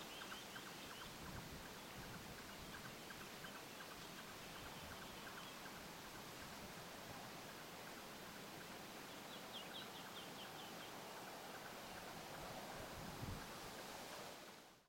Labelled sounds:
Red-necked Nightjar (Caprimulgus ruficollis)
- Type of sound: song